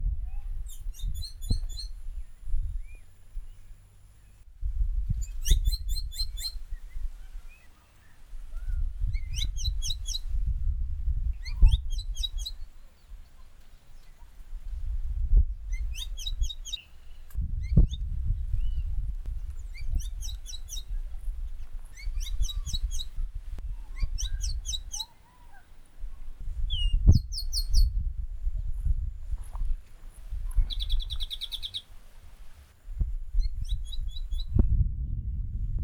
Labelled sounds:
Carib Grackle (Quiscalus lugubris)
- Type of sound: call, song
- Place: Torti, Panama
- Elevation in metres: 120
- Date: 2018-03-21 14:34
- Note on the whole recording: First xeno-canto recording for this species in Panama. Evidently, this species is expanding its range northward from Colombia. This group of at least 7 males and 3 females was bathing in the Torti River and perching in the tall grasses at the river's edge. They were with a pair of Great-tailed Grackles and a Giant Cowbird also present, which allowed for excellent size comparisons. During the recording, the grackles were in tall grasses calling quietly. Recording was edited from about 10 minutes of recording. Background sounds were from children swimming in the river about 100 m away. Recording was noise-reduced, then normalized to -3 dB